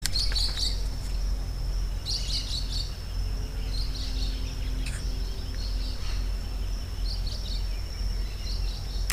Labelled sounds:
Cobalt-rumped Parrotlet (Forpus xanthopterygius)
- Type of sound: song
- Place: Iporá, State of Goiás, Brazil
- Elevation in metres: 600
- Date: 2022-12-12 07:57
- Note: Royal way in the margin of humid forest